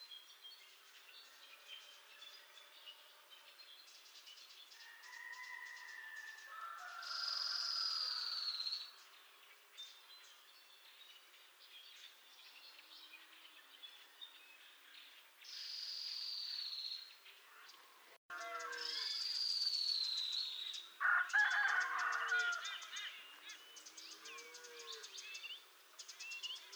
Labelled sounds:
White-striped Woodcreeper (Lepidocolaptes leucogaster)
- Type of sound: song